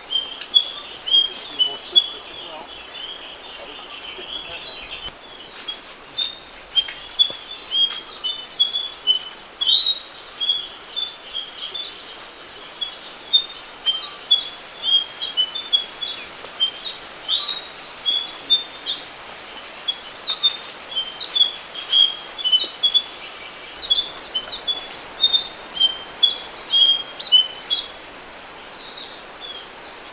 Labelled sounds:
Northern Fantail (Rhipidura rufiventris)
- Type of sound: song